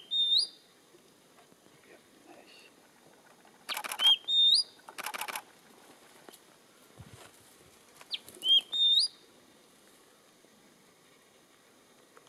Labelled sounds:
Southern Scrub Robin (Drymodes brunneopygia)
- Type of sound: song